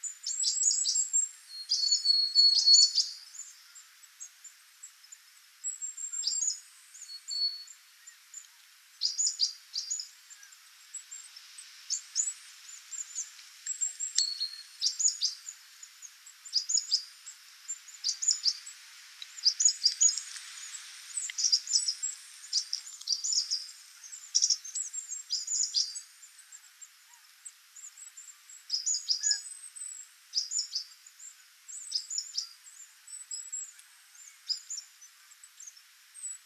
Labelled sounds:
Willow Tit (Poecile montanus)